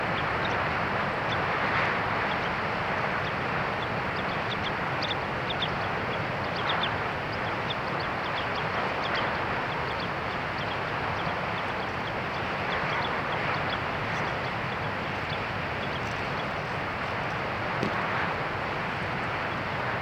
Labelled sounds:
Sanderling (Calidris alba)
- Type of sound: nocturnal flight call
- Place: Cost ar Reun, Ouessant, Finistère, Bretagne, France
- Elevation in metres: 20
- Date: 2019-09-26 01:00